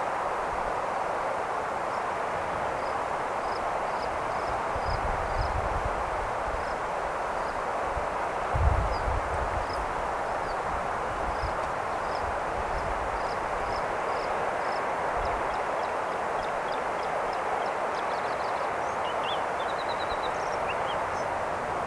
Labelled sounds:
Bluethroat (Luscinia svecica)
- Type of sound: song